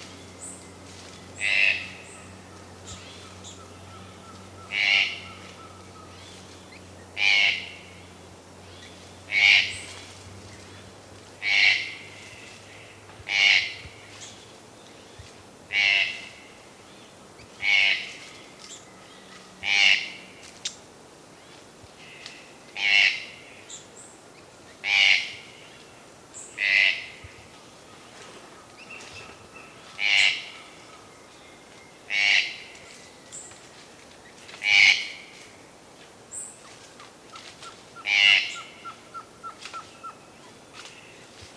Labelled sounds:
Green-billed Toucan (Ramphastos dicolorus)
- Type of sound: ID certainty 100%. (Archiv. tape 326 side B track 13 seq. A)